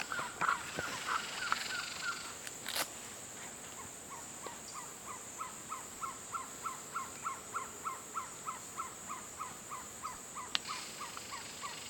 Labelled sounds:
Gartered Trogon (Trogon caligatus)
- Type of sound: song
- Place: Zacatecoluca, La Paz, El Salvador
- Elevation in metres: 1100
- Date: 2015-09-06 10:00
- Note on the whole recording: Un grupo de T. Caligatus se alimentaban y comunicaban en una espesa del bosque. Se puede calcular que al menos eran 6 de ellos